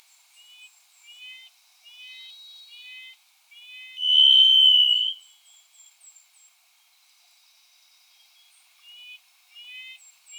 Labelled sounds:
Varied Thrush (Ixoreus naevius)
- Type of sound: song
- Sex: male
- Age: adult
- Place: Maple Leaf, Seattle, King County, Washington, United States
- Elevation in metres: 100
- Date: 2018-03-27 08:27
- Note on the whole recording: Bird perched 10m up in the open canopied deciduous tree. This one spent a few weeks in the same tree singing